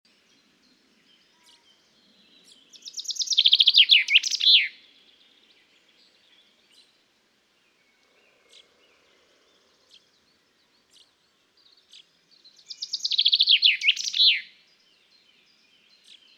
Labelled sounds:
Common Chaffinch (Fringilla coelebs)
- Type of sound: song
- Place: Matagne-la-Grande, Namur, Belgium
- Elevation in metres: 200
- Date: 2015-05-24